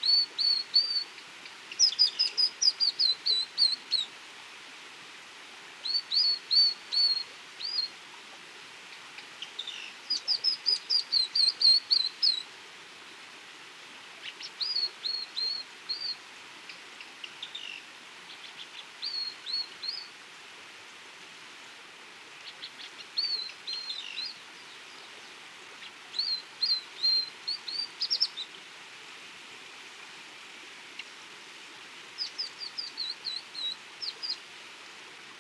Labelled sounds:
Tropical Gnatcatcher (Polioptila plumbea)
- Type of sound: song